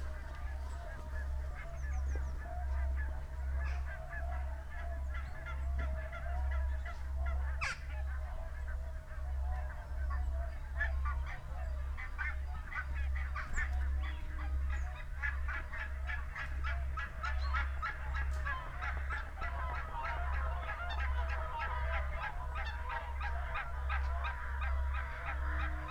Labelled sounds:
Barnacle Goose (Branta leucopsis)